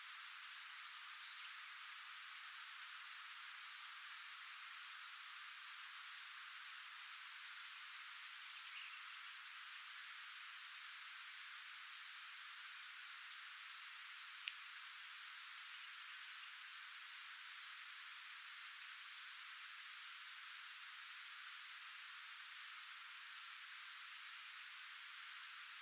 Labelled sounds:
Goldcrest (Regulus regulus)